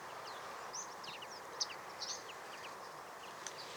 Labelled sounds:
Common Reed Bunting (Emberiza schoeniclus)
- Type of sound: "tchouit" call, flight call
- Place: Biscarrosse, Landes, Nouvelle-Aquitaine, France
- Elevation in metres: 20
- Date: 2019-10-27 08:00